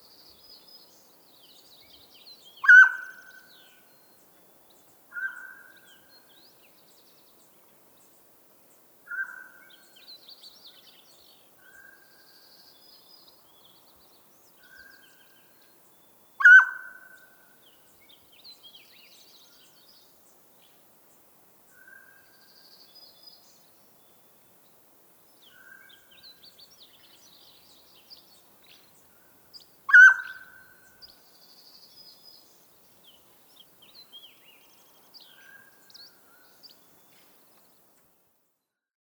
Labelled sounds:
Mountain Quail (Oreortyx pictus)
- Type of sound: song